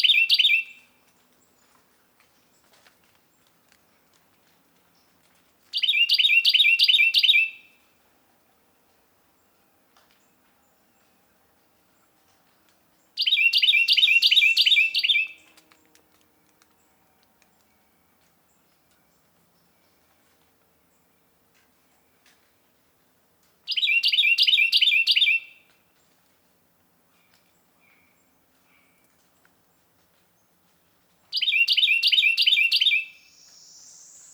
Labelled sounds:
Carolina Wren (Thryothorus ludovicianus)
- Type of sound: song